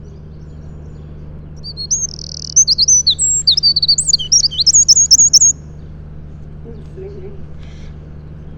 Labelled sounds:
Eurasian Wren (Troglodytes troglodytes)
- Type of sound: song
- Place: Tory Island, County Donegal, County Donegal, Ireland
- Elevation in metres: 10
- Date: 2021-06-06 13:00